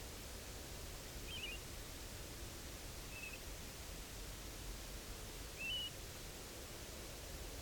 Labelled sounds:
European Golden Plover (Pluvialis apricaria)
- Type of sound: flight call, nocturnal flight call
- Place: Arrondissement de Poitiers (near Liniers), Vienne, Nouvelle-Aquitaine, France
- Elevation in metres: 130
- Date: 2021-11-09 04:00